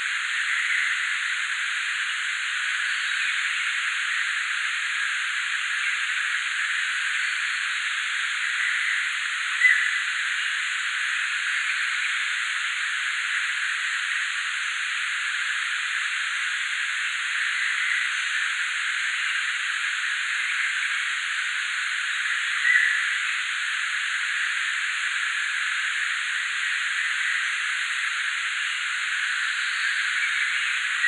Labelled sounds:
Green-headed Oriole (Oriolus chlorocephalus)
- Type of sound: call